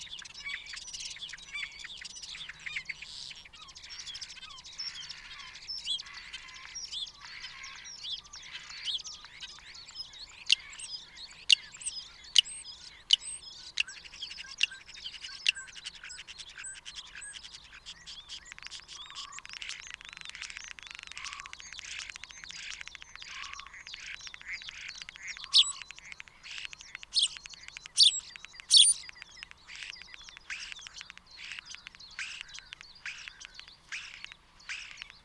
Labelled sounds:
Common Starling (Sturnus vulgaris)
- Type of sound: song